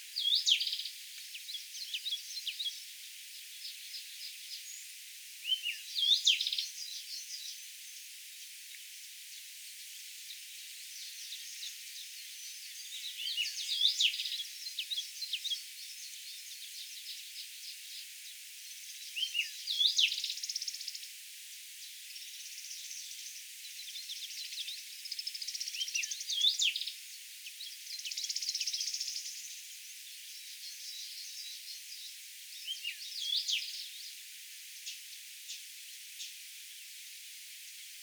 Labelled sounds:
Happy Wren (Pheugopedius felix)
- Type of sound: song